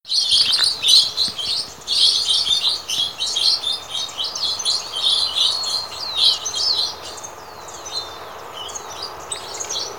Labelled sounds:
Rusty-faced Parrot (Hapalopsittaca amazonina)
- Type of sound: song
- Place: R.N. Rio Blanco, Caldas, Colombia
- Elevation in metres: 2200
- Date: 2019-12-20 16:58
- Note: About 10 birds feeding on a oak tree close to the Rio Blanco guest house